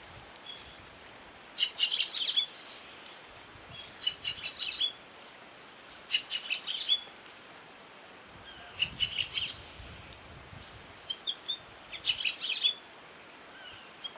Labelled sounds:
Purple-throated Euphonia (Euphonia chlorotica)
- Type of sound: song